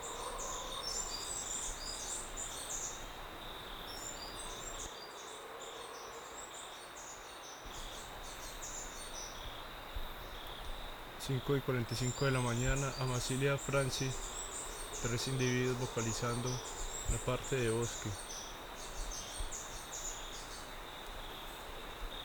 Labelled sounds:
Andean Emerald (Uranomitra franciae)
- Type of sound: song